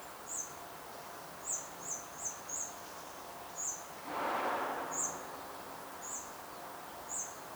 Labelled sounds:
Hawfinch (Coccothraustes coccothraustes)
- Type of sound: call
- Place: Aichtal, Stuttgart, Baden-Württemberg, Germany
- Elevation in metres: 380
- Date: 2023-10-23 08:30